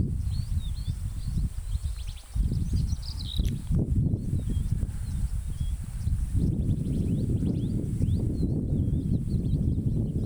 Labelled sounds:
Cape Grassbird (Sphenoeacus afer)
- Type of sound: call